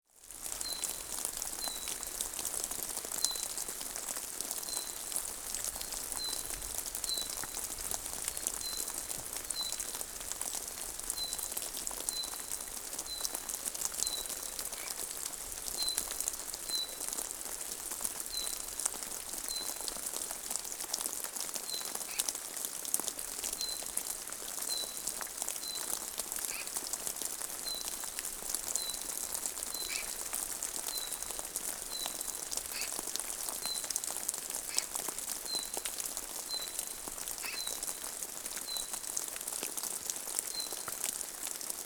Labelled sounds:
Common Chaffinch (Fringilla coelebs)
- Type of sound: call
- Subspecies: transcaspia
- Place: Khakestar, Razavi Khorasan Province, Iran
- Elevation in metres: 1800
- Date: 2022-05-02 18:10